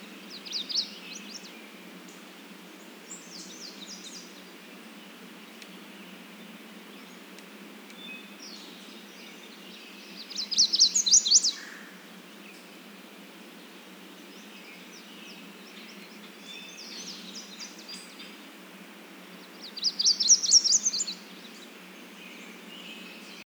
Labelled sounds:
Chestnut-sided Warbler (Setophaga pensylvanica)
- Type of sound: song